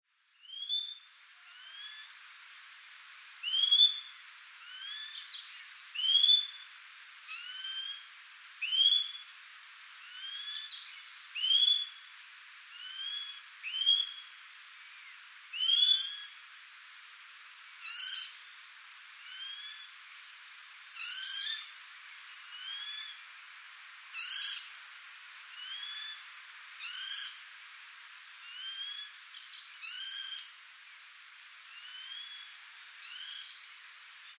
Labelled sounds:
Orange-billed Nightingale-Thrush (Catharus aurantiirostris)
- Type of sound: song
- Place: Ciudad de Cuetzalan, Puebla, Mexico
- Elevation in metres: 1000
- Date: 2013-08-18 18:00
- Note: This ID of this recording has not yet been independently confirmed Two birds together... in the rain forest